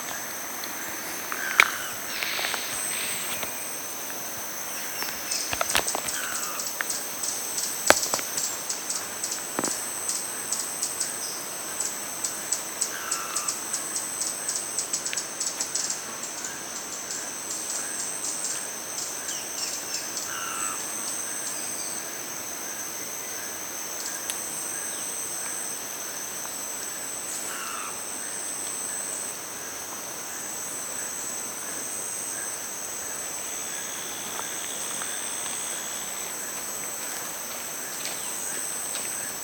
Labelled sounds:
Rufous-tailed Hummingbird (Amazilia tzacatl)
- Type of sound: call
- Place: Pipeline road, Panama
- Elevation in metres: 60
- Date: 2018-03-24 14:20